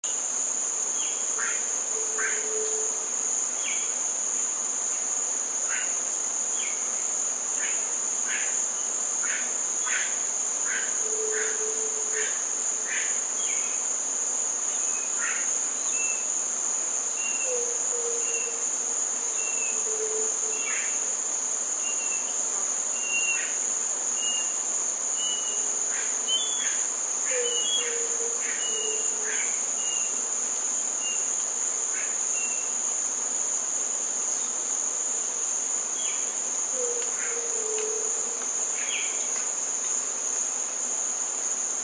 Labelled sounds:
Black-and-white Hawk-Eagle (Spizaetus melanoleucus)
- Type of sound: flight call
- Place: Parque Estadual Vila Rica do Espírito Santo, Fênix, Paraná, Brazil
- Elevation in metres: 360
- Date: 2019-03-23 15:00